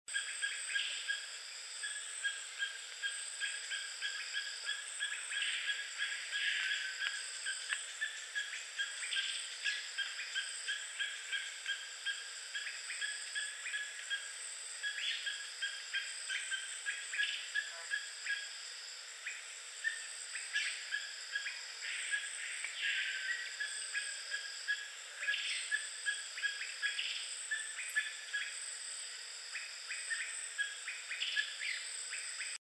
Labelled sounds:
Boat-billed Tody-Tyrant (Hemitriccus josephinae)
- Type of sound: call
- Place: Roche bateau - Saül, French Guiana
- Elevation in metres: 197
- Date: 2010-10-25 11:30